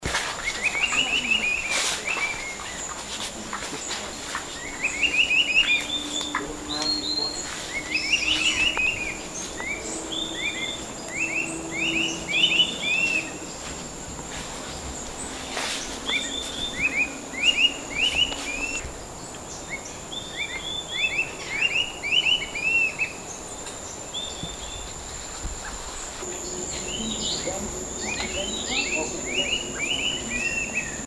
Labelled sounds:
Bright-rumped Attila (Attila spadiceus)
- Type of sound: song
- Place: Carara National Park, Puntarenas Province, Costa Rica
- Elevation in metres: 20
- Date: 2014-01-19 09:30